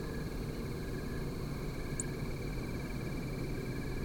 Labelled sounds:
Black-throated Blue Warbler (Setophaga caerulescens)
- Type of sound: nocturnal flight call
- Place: Cavan-Monaghan (near Millbrook), Peterborough County, Ontario, Canada
- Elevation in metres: 240
- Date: 2021-09-16 23:00